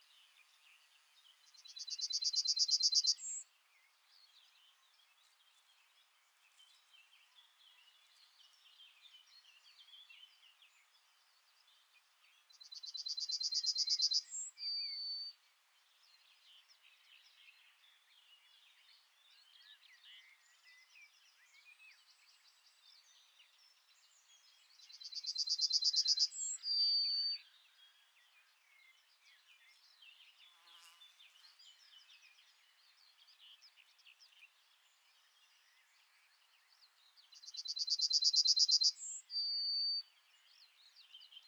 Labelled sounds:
Yellowhammer (Emberiza citrinella)
- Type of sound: song